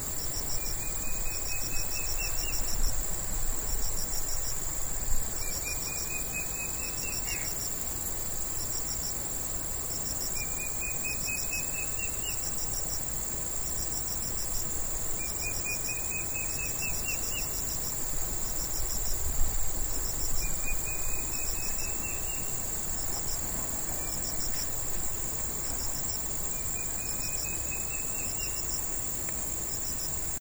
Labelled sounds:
Moluccan Drongo-Cuckoo (Surniculus musschenbroeki)
- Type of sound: song